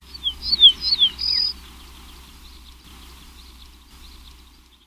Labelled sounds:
Ortolan Bunting (Emberiza hortulana)
- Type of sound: song
- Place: Doğubeyazıt, Ağrı Province, Turkey
- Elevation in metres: 1600
- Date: 2007-05-23 07:00